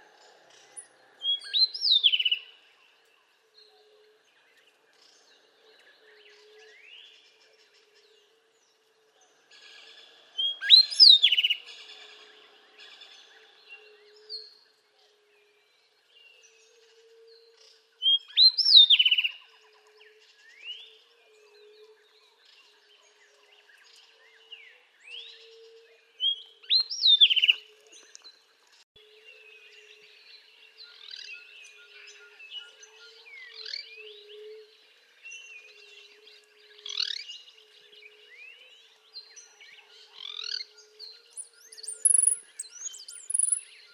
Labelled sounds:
Happy Wren (Pheugopedius felix)